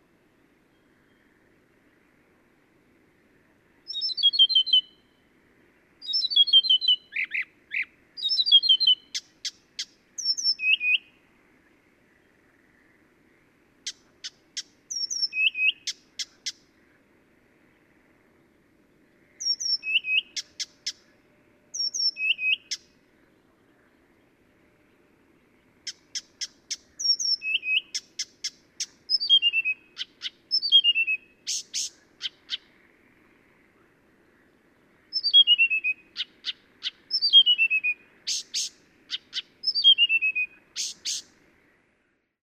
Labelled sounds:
Blyth's Reed Warbler (Acrocephalus dumetorum)
- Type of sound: song